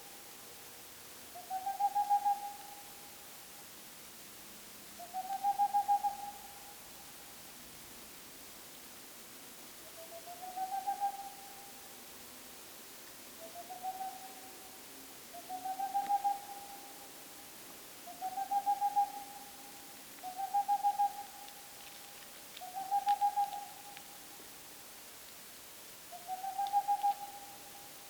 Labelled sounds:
Boreal Owl (Aegolius funereus)